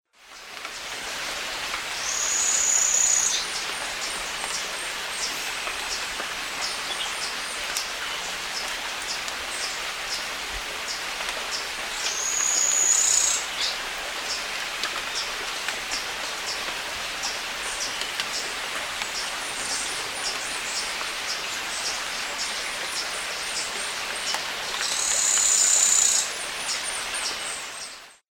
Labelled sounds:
Spotted Barbtail (Premnoplex brunnescens)
- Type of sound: call
- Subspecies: brunnescens
- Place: Napo: 'Cabañas San Isidro', 1-2 km SW Cosanga, Ecuador
- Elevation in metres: 2050